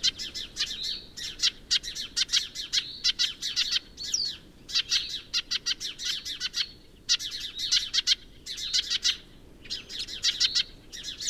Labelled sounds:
Eurasian Tree Sparrow (Passer montanus)
- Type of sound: call